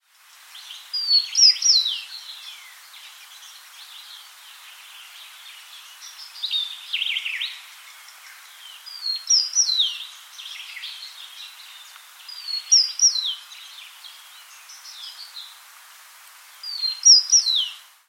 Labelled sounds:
Mountain Wagtail (Motacilla clara)
- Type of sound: song
- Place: Southwell, near Grahamstown, Western District, Eastern Cape, South Africa
- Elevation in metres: 220
- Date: 2017-10-24 11:45
- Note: Calling from a forested stream